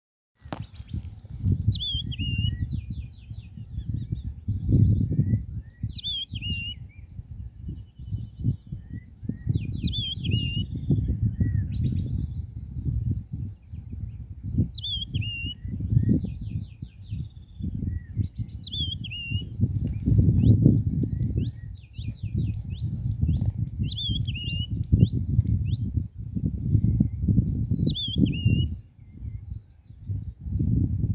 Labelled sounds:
Rufous-naped Lark (Mirafra africana)
- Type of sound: call
- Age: adult
- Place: Kashenye, Missenyi, Kagera Region, Tanzania
- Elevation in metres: 1100
- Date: 2021-01-20 13:30
- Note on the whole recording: on rock which outcrop on hill close to the lake